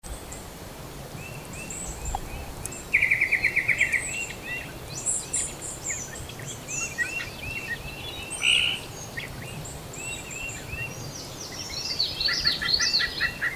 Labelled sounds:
Yellow-breasted Chat (Icteria virens)
- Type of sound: song
- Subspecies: virens
- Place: Seven Islands Wildlife Refuge, Knoxville, Tennessee, United States
- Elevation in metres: 150
- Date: 2011-05-01
- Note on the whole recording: Is this bird imitating a tree frog?